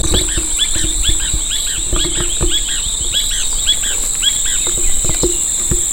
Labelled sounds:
Pale-breasted Spinetail (Synallaxis albescens)
- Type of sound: song
- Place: Guaduas, Cundinamarca, Colombia
- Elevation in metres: 1400
- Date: 2017-02-09 16:30
- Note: One individual very active vocally in the bushes in a pasture. Recording distance was 10 meters